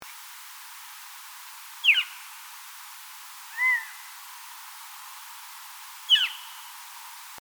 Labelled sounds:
Gilded Flicker (Colaptes chrysoides)
- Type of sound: call
- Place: Saguaro National Park, Western Unit, Pima Co., Arizona, United States
- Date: 2008-02-22 14:30
- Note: 'kleer' call, given from a bird perched on the top of a saguaro